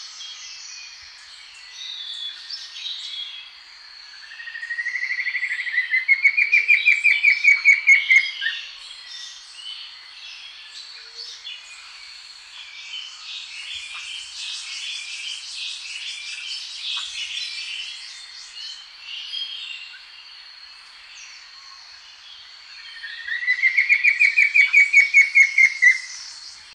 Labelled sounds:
Cocoa Woodcreeper (Xiphorhynchus susurrans)
- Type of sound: song